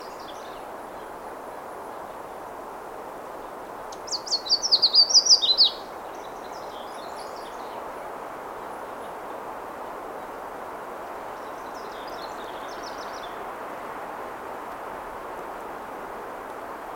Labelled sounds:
Red-faced Warbler (Cardellina rubrifrons)
- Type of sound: song
- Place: Barfoot Park, Cochise County, Arizona, United States
- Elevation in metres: 2500
- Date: 2016-05-21 10:00